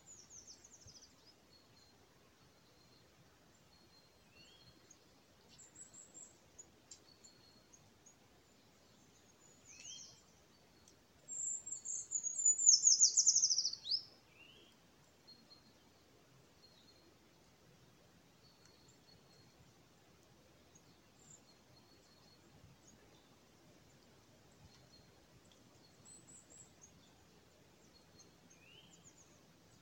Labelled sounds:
Eurasian Treecreeper (Certhia familiaris)
- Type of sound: song